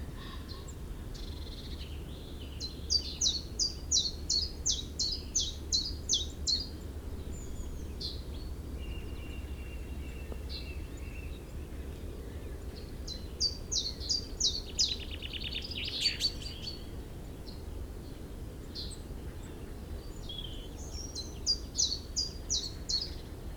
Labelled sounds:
Common Chiffchaff (Phylloscopus collybita)
- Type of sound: song